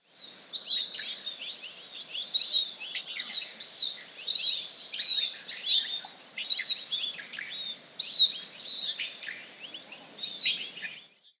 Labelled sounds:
Silvereye (Zosterops lateralis)
- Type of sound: call
- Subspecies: flaviceps
- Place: Rakiraki (near Volivoli), Ra, Western Division, Fiji
- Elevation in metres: 40
- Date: 2017-05-01 17:00